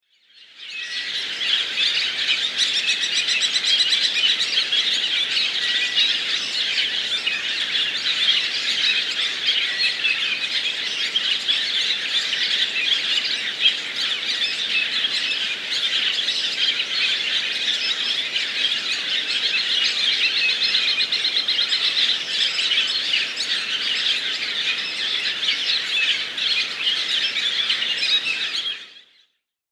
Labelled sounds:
Black Bulbul (Hypsipetes leucocephalus)
- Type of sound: call
- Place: Rasuwa (near Chandanbari), Bagmati, Central Region, Nepal
- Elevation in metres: 2100
- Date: 2012-03-23 17:00
- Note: Huge flock of Black Bulbul feeding on first Rhododendron blooms of spring